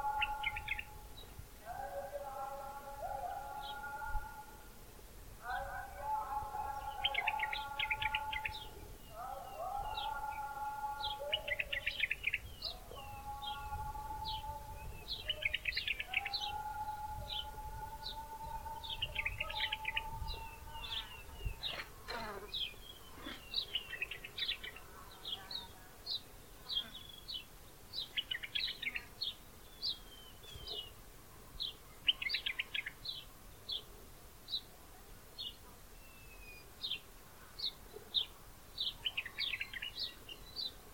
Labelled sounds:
Fulvous Babbler (Argya fulva)
- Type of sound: song